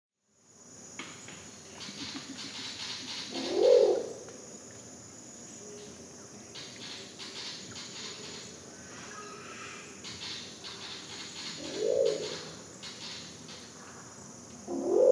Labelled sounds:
Spice Imperial Pigeon (Ducula myristicivora)
- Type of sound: song
- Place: near Marandan Weser, Batanta, Indonesia
- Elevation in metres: 30
- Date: 2019-08-19 09:30